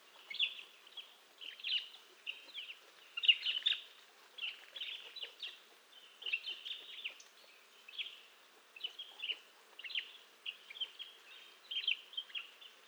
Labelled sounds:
Grey Silky-flycatcher (Ptiliogonys cinereus)
- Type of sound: call